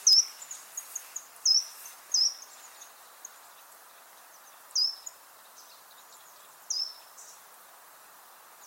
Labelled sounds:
Short-toed Treecreeper (Certhia brachydactyla)
- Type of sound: call
- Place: Heiligenberganlage, Heidelberg, Germany
- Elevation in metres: 400
- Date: 2021-11-23 09:35